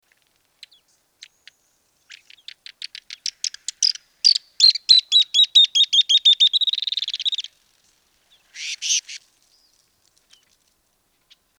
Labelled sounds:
Berlepsch's Canastero (Asthenes berlepschi)
- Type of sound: song
- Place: Sorata, La Paz, Bolivia
- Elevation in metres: 2800
- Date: 2013-08-25 11:50
- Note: song from one of a pair in response to playback. Habitat was a small patch of remnant arid scrub surrounded by agriculture and eucalyptus